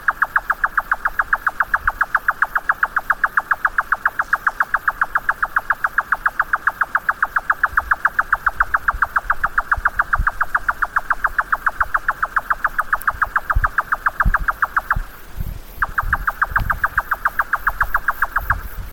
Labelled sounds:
Grey Nightjar (Caprimulgus jotaka)
- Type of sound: song